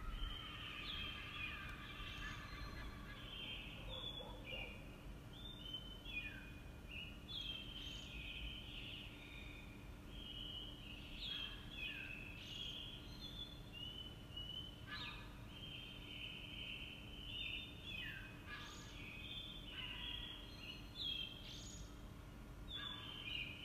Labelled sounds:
Austral Thrush (Turdus falcklandii)